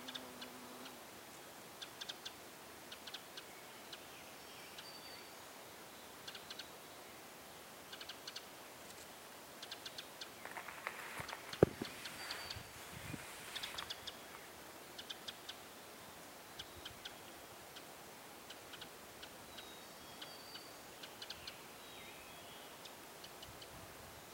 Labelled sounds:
Winter Wren (Troglodytes hiemalis)
- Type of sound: call